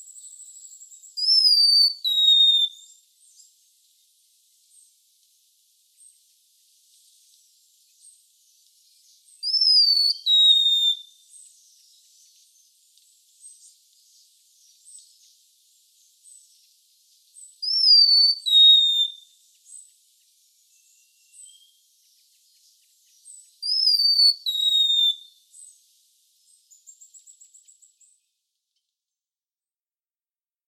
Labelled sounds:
Buff-breasted Mountain Tanager (Dubusia taeniata)
- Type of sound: song